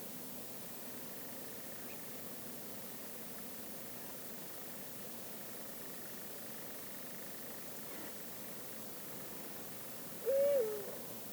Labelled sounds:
Eurasian Eagle-Owl (Bubo bubo)
- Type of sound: song